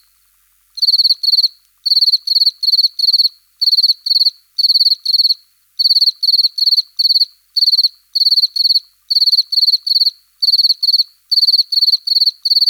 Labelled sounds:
Teleogryllus mitratus
- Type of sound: calling song
- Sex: male
- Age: adult
- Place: Selangor, Kuala Lumpur, Malaysia
- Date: 1984-03-01
- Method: studio recording
- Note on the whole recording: Filename: temi8402.wav; tape no.: U34/83g; einige Tage nach Adulthaeutung